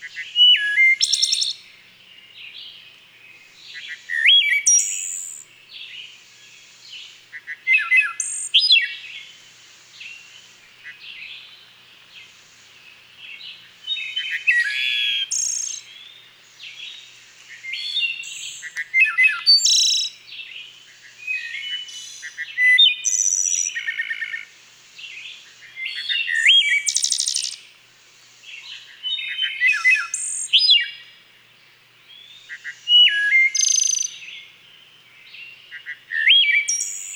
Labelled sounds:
Wood Thrush (Hylocichla mustelina)
- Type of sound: dawn song